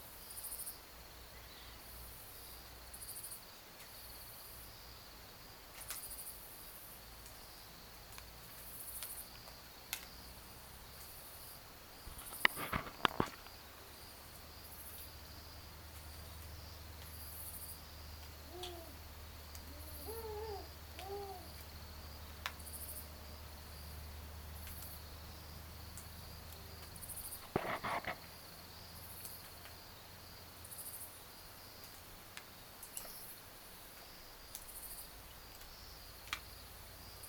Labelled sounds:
Spotted Eagle-Owl (Bubo africanus)
- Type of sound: call